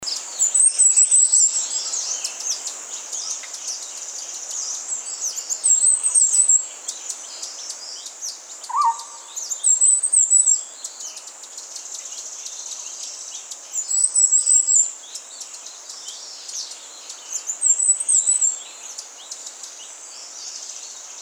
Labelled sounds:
Chestnut-crowned Warbler (Phylloscopus castaniceps)
- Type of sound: song
- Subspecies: annamensis
- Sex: male
- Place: east of Ho Tuyen Lam Lake, Dalat Plateau, Lam Ha District, Lâm Đồng, Vietnam
- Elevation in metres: 1500
- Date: 2014-03-08 11:03